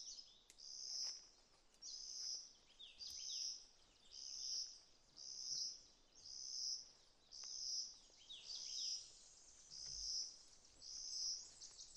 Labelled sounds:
Baikal Bush Warbler (Locustella davidi)
- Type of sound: song